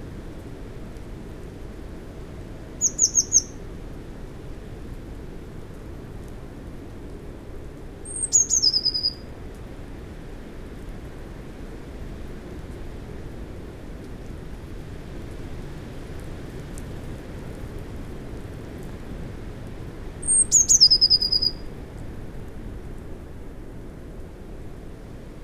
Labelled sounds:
Eurasian Blue Tit (Cyanistes caeruleus)
- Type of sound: song